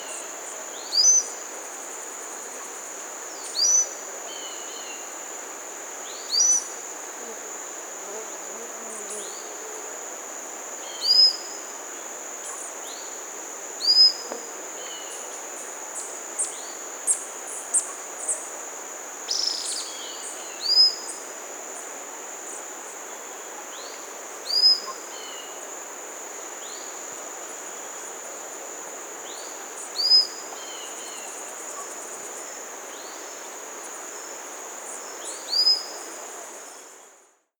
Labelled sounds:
White-browed Purpletuft (Iodopleura isabellae)
- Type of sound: song
- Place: Reserva Natural La Isla Escondida, Orito, Putumayo, Colombia
- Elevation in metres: 850
- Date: 2020-12-02 15:30